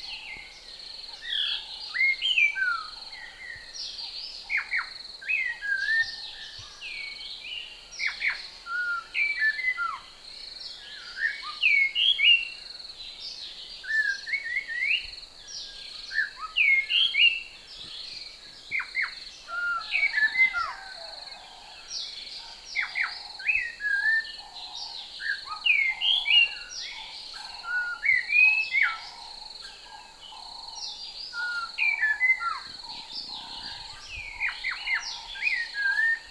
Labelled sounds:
Rufous-tailed Palm Thrush (Cichladusa ruficauda)
- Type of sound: song